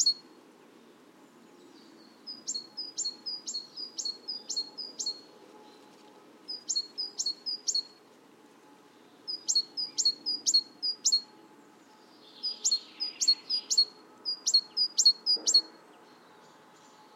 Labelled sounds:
Great Tit (Parus major)
- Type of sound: song